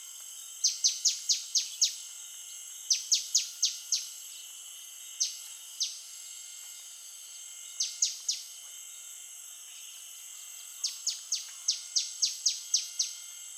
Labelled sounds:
Purple-naped Sunbird (Kurochkinegramma hypogrammicum)
- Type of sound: call
- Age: adult
- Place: Johor, Panti Forest Reserve, Bunker Trail, Malaysia
- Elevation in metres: 40
- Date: 2022-08-21 9:06